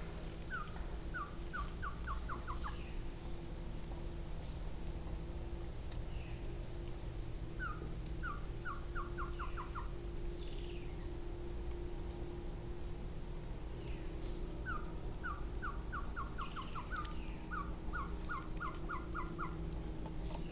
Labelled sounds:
Blackish-grey Antshrike (Thamnophilus nigrocinereus)
- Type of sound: song